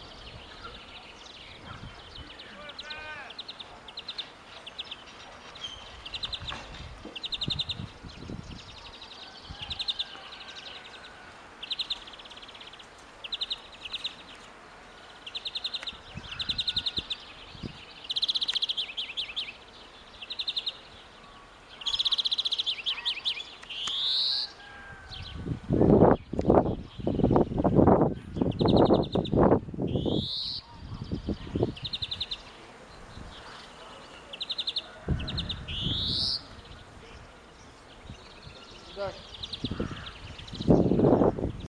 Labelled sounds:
European Greenfinch (Chloris chloris)
- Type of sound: song